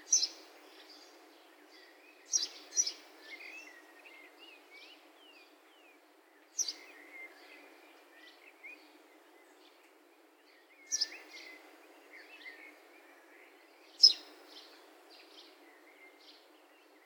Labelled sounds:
House Sparrow (Passer domesticus)